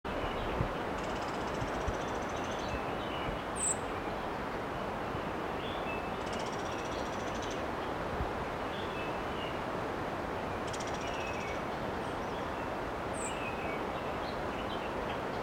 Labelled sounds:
Brown-headed Thrush (Turdus chrysolaus)
- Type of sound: alarm call
- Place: Yuzhno-Sakhalinsk, Gorod Yuzhno-Sakhalinsk, Sakhalinskaya oblast', Russian Federation
- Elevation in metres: 240
- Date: 2013-07-26 22:00